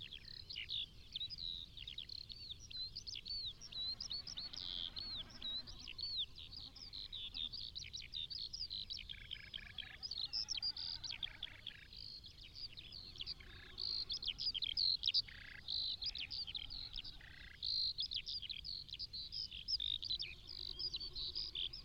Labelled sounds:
Common Snipe (Gallinago gallinago)